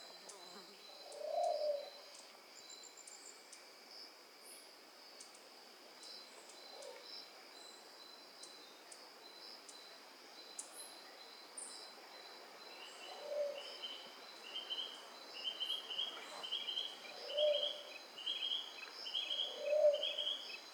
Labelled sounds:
Plumbeous Pigeon (Patagioenas plumbea)